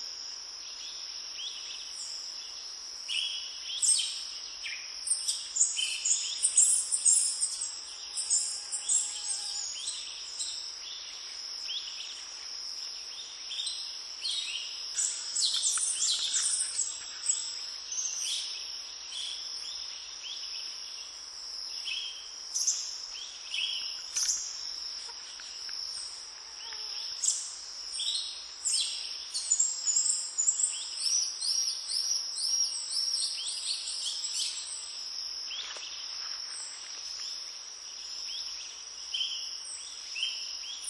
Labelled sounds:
Yellow-legged Thrush (Turdus flavipes)
- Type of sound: song